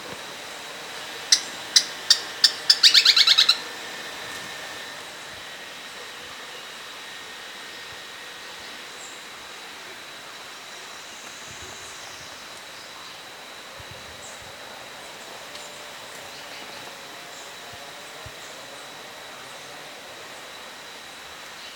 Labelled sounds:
Black-and-white Tody-Flycatcher (Poecilotriccus capitalis)
- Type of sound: call, song
- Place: Quebrada Mishquiyacu, Moyobamba, San Martin, Peru
- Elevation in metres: 1100
- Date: 2013-08-08 09:00